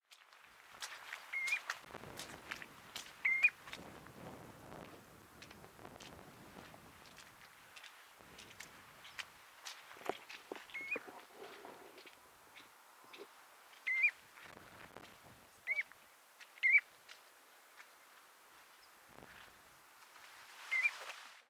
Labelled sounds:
Common Ringed Plover (Charadrius hiaticula)
- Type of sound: call
- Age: adult
- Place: Tory Island, Ireland
- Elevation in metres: 10
- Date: 2020-07-09 14:00
- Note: Calls of breeding adult, probably with unseeen chicks nearby. On wet seep near road near east end of island. High pass filter (12db; 1000Hz) applied